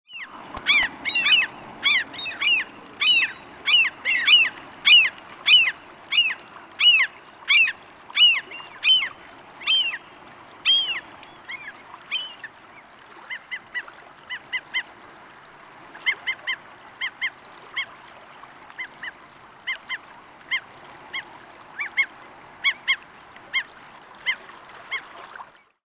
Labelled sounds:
Short-billed Gull (Larus brachyrhynchus)
- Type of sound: call
- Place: Road Nome to Safety Sound, Nome, Alaska, United States
- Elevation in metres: 10
- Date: 2016-06-01 14:00